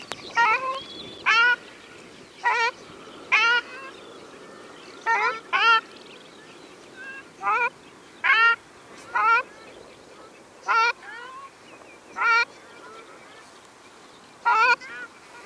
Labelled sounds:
Ruddy Shelduck (Tadorna ferruginea)
- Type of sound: flight call
- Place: Torma Lake, Buryatia, Russian Federation
- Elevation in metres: 550
- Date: 2019-06-24 10:30